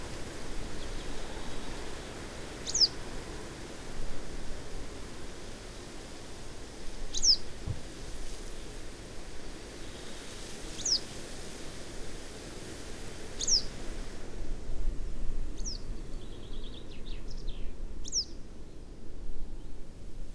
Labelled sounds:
Western Yellow Wagtail (Motacilla flava)
- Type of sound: call
- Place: Ryedale District (near West Lutton), North Yorkshire, England, United Kingdom
- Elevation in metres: 120
- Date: 2016-07-01 06:52